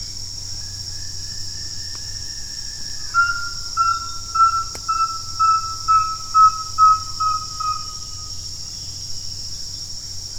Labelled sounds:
Rusty-belted Tapaculo (Liosceles thoracicus)
- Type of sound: song
- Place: CICRA, Madre de Dios, PE, Bolivia
- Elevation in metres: 350
- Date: 2006-08-14 07:34
- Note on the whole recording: track T974. Habitat: Terra Firme. Weather: Clear, humid. Distance to observer: 12m. Id-ed by: Voice. Sex of main vocalizer: ?. Number vocalizing: 1